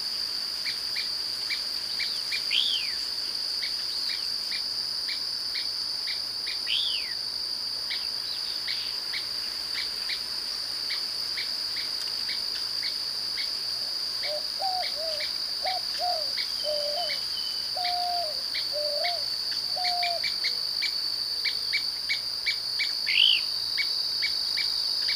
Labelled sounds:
Couch's Kingbird (Tyrannus couchii)
- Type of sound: song